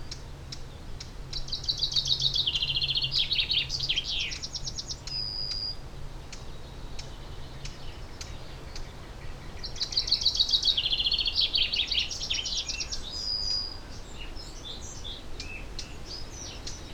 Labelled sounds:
Common Chaffinch (Fringilla coelebs)
- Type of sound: song